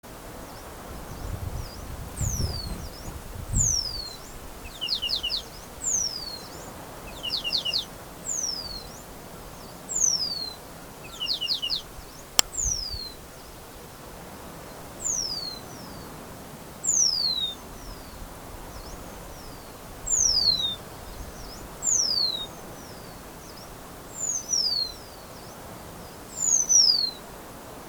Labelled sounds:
Chinese Penduline Tit (Remiz consobrinus)
- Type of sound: call, song
- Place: Khasanskiy rayon, Primorskiy kray, Russian Federation
- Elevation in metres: 60
- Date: 2015-05-11 09:00